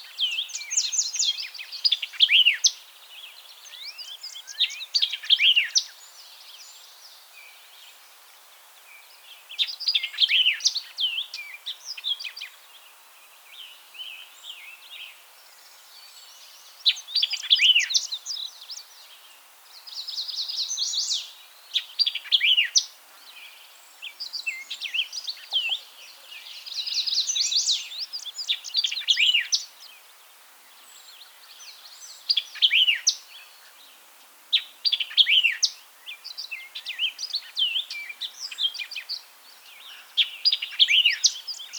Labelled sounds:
White-eyed Vireo (Vireo griseus)
- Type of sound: song